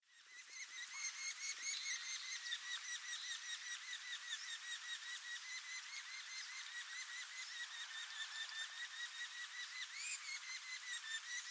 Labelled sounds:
Red-breasted Sapsucker (Sphyrapicus ruber)
- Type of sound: begging call
- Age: juvenile, nestling
- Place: Salt Spring Island, Capital, British Columbia, Canada
- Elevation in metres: 30
- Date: 2013-06-16 08:46
- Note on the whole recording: Recording of a nestling Red-breasted Sapsucker. The weather was clear, sunny and warm. An adult returned to the nest roughly every 2 minutes to feed the young from outside the nest. At least one nestling called continuously except during the second or so while they were being fed by an adult. Adult visits at the nest were short - roughly 3 seconds in length. The nestling's noisy response and brief quiet period can be heard starting just after 1:45 in the recording. The nest was in a tree alongside a town street and not far from a relatively major road. This recording was made using an iPhone 4. It was normalized and high-pass filtered with cutoff at 1500 Hz and a rolloff of 24 db per octave to remove wind and street noise. See also: ML89586 - similar recording of nestlings (2:22) ML169749 - similar nestling begging (40s) ML47586 - adults and nestlings (younger since adults still entering nest to feed) ML47587 - same as ML47586 (9:01)